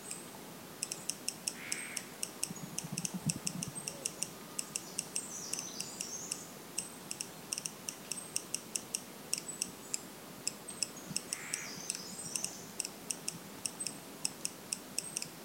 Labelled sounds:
Purple-throated Sunangel (Heliangelus viola)
- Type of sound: call